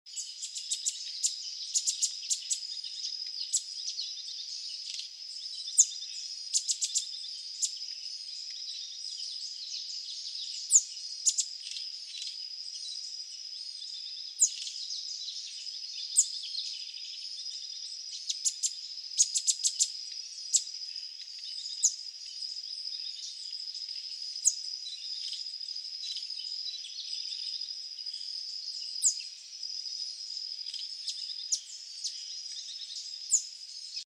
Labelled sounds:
Green-headed Tanager (Tangara seledon)
- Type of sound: call
- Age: adult
- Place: Perequê - Angra dos Reis - RJ, Brazil
- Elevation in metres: 10
- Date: 2011-12-27 08:33